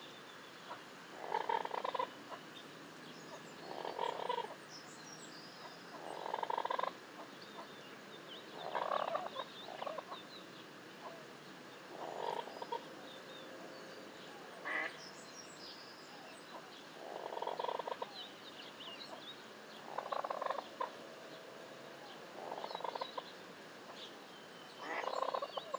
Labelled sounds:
Common Gallinule (Gallinula galeata)
- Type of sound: call
- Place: Iztapalapa (near Ciudad de México), Ciudad de México, Mexico
- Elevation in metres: 2200
- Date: 2023-07-21 07:39